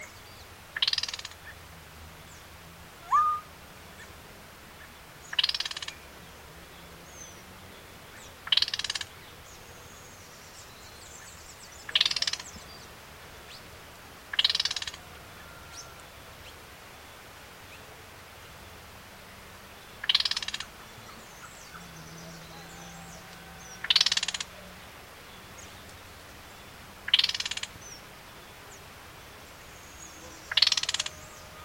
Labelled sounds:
Niceforo's Wren (Thryophilus nicefori)
- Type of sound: call
- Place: Soata, Cerca de la Quebrada Municipal, Santander, Colombia
- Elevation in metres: 1800
- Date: 2005-10-05 7:54
- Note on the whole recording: reclamos de acoso, despues de playback, individuo juvenil y solitario